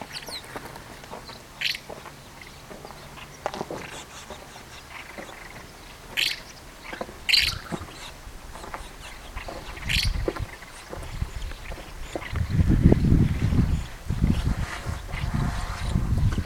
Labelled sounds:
Common House Martin (Delichon urbicum)